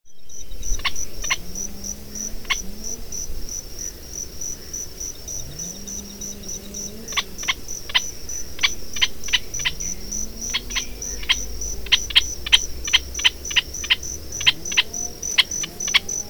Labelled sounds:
Bahia Spinetail (Synallaxis cinerea)
- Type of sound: song
- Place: RPPN Serra Bonita, Camacan-BA, Bahia, Brazil
- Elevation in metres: 800
- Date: 2020-08-02 13:30